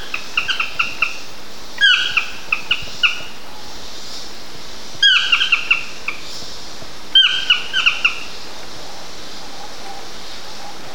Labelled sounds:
Yellow-throated Toucan (Ramphastos ambiguus)
- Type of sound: song